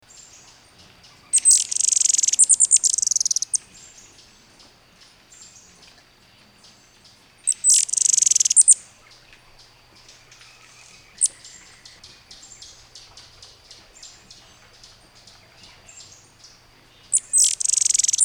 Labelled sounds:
Black-backed Thornbill (Ramphomicron dorsale)
- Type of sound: song
- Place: RNA El Dorado, Sierra de Santa Marta, Magdalena, Colombia
- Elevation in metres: 1950
- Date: 2014-01-22 15:50
- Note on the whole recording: response to playback from the same male as in XC165587. While giving these vocalizations the bird was sitting near the top of a 10m high tree right by the lodge building, at perches it returned to repeatedly between feeder visits throughout the day